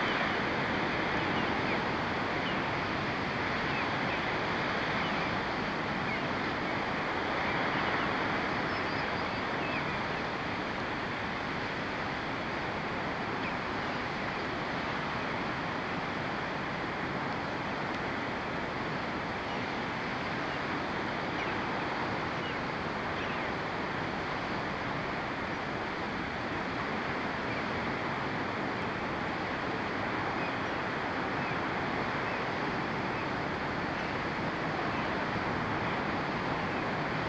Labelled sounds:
Ruddy Turnstone (Arenaria interpres)